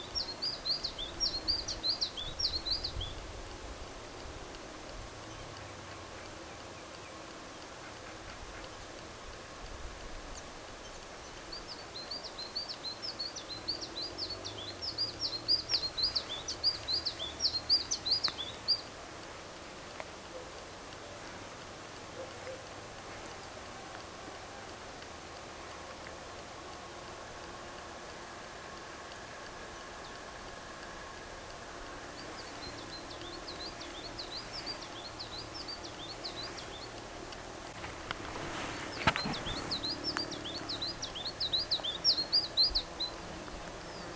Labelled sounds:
Common Chiffchaff (Phylloscopus collybita)
- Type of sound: song